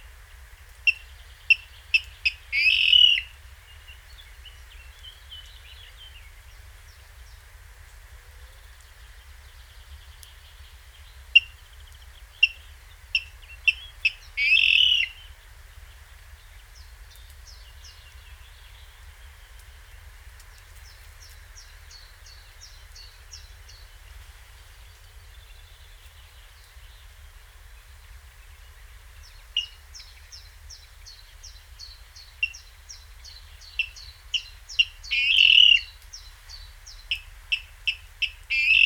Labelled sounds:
Water Rail (Rallus aquaticus)
- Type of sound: call